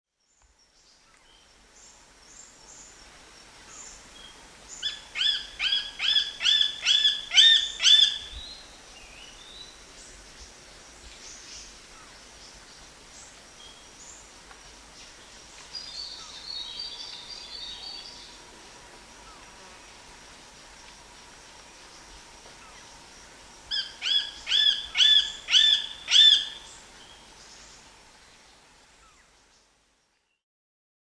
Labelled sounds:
Pale-headed Woodpecker (Gecinulus grantia)
- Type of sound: song
- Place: Seima Biodiversity Conservation Area, Cambodia
- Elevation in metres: 400